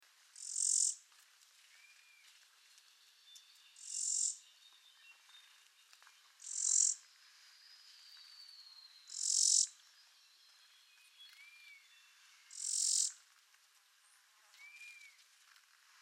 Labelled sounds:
Crescent-chested Warbler (Oreothlypis superciliosa)
- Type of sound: song
- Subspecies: sodalis
- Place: Reserva de la Chara Pinta (Tufted Jay Preserve), Sinaloa, Mexico
- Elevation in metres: 2100
- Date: 2019-04-21 09:37